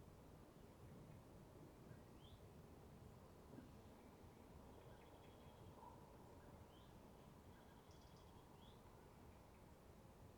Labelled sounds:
Common Chiffchaff (Phylloscopus collybita)